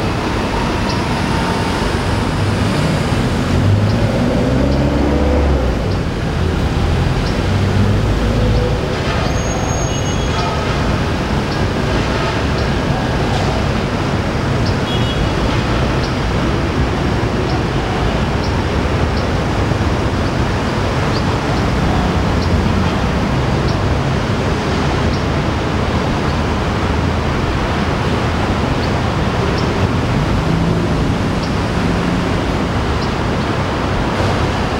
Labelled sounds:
Javan Munia (Lonchura leucogastroides)
- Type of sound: call